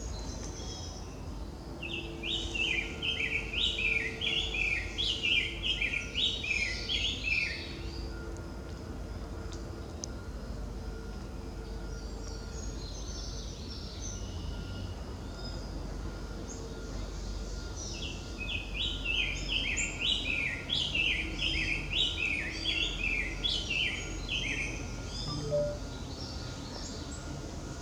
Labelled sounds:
Rose-breasted Grosbeak (Pheucticus ludovicianus)
- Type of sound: song